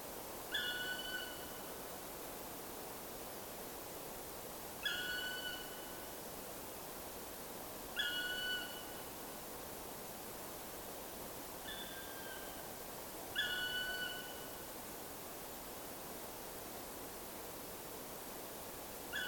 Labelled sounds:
Black Woodpecker (Dryocopus martius)